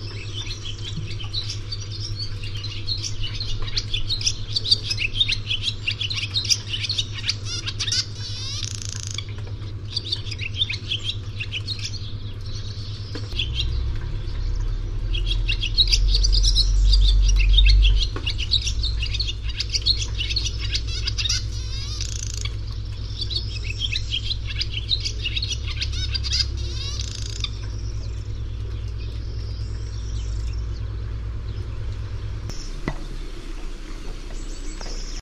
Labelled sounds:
Barn Swallow (Hirundo rustica)
- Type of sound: Song